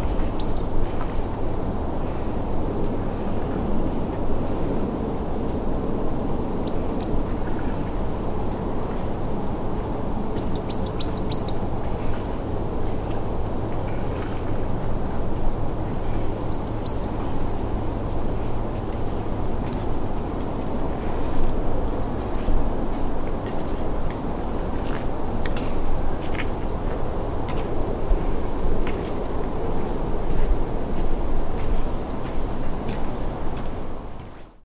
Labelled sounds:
Coal Tit (Periparus ater)